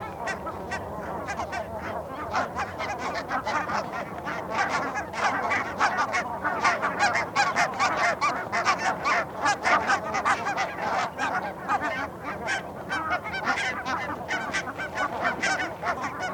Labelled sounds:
Barnacle Goose (Branta leucopsis)
- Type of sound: call, feeding
- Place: Caerlaverock WWT, Dumfries and Galloway, Scotland, United Kingdom
- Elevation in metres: 10
- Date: 1987-01-11 13:00
- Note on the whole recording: large flock feeding on grass